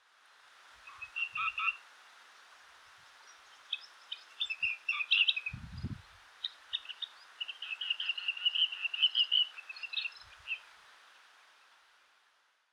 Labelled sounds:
Chestnut-headed Bee-eater (Merops leschenaulti)
- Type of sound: call
- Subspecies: leschenaulti
- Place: Mekong channels, Sangthong district, Vientiane Prefecture, Laos
- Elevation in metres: 180
- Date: 2022-02-14 10:00